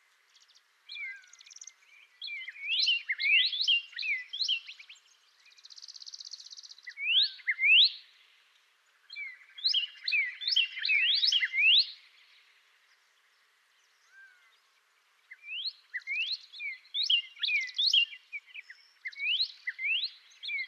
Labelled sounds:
Pyrrhuloxia (Cardinalis sinuatus)
- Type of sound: song